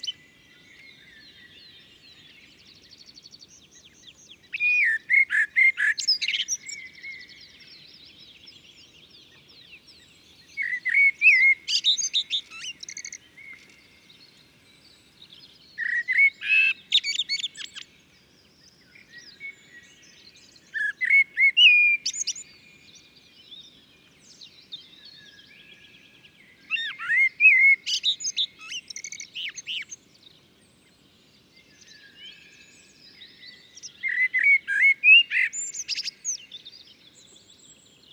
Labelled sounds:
Common Blackbird (Turdus merula)
- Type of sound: song